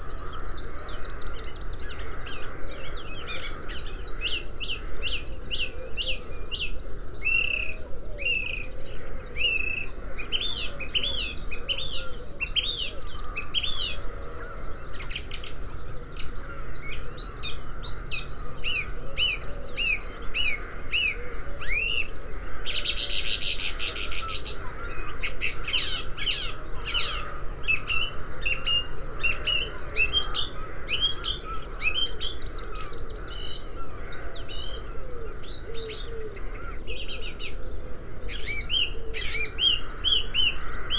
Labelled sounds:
Song Thrush (Turdus philomelos)
- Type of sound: call, song
- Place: Tacumshin Lake (East End), County Wexford, Ireland
- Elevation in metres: 0
- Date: 2023-02-25 07:00